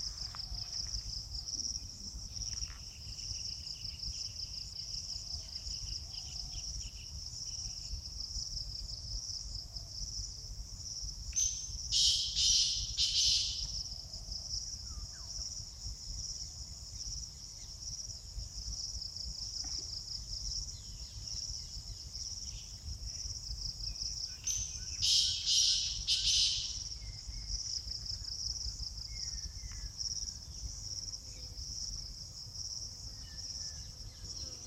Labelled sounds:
Black Francolin (Francolinus francolinus)
- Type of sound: call